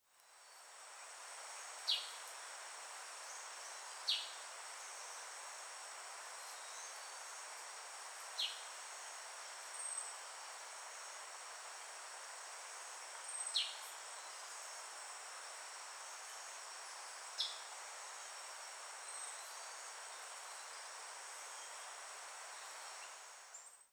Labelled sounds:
Black-headed Bulbul (Brachypodius melanocephalos)
- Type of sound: call
- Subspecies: melanocephalos
- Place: Gunung Nuang Recreational Forest, Hulu Langat District (near Hulu Langat), Selangor, Malaysia
- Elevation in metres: 160
- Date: 2022-07-17 08:00